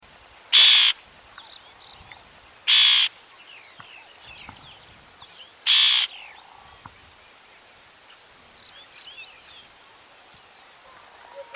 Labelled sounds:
Somali Fiscal (Lanius somalicus)
- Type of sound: call, song
- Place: Mega-Soda area, Oromia, Ethiopia
- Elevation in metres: 1500
- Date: 2015-12-21